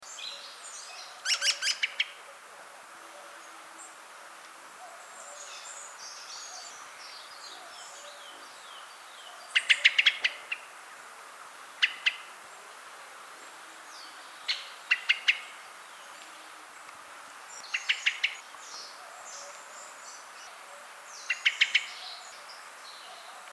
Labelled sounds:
Red-throated Thrush (Turdus ruficollis)
- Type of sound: call
- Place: Terelj, Erdene, Töv, Mongolia
- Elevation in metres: 1500
- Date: 2017-06-09 06:33